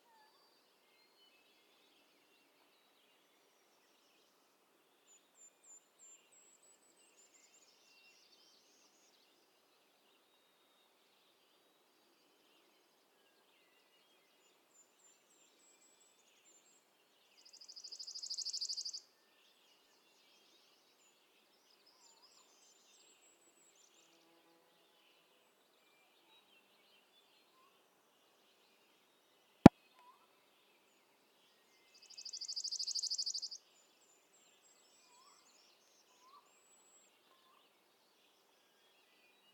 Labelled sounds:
Palm Warbler (Setophaga palmarum)
- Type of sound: song